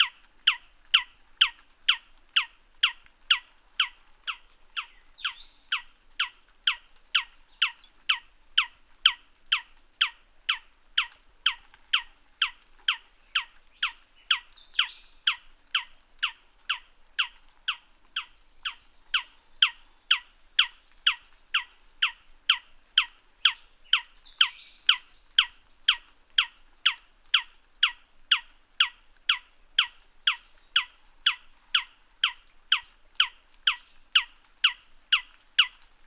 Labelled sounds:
Ampay Tapaculo (Scytalopus whitneyi)
- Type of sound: song